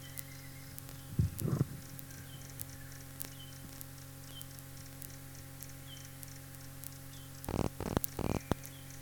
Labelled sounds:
White-bellied Emerald (Chlorestes candida)
- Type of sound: call
- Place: San Pastor, Cayo District, Belize
- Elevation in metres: 600
- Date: 1996-03-10 08:00